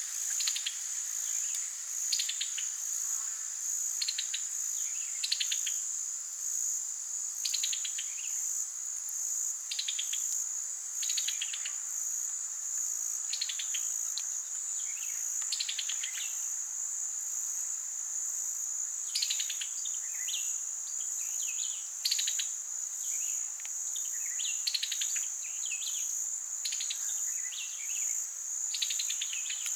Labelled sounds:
Summer Tanager (Piranga rubra)
- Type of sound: song